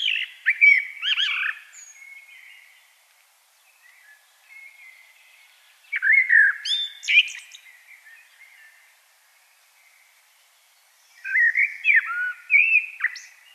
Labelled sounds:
Common Blackbird (Turdus merula)
- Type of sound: song